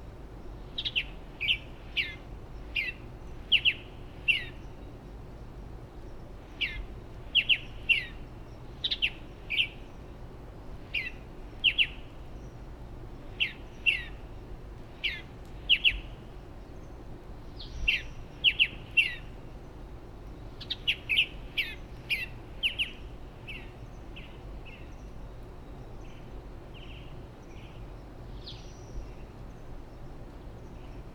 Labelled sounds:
Western Bluebird (Sialia mexicana)
- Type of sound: song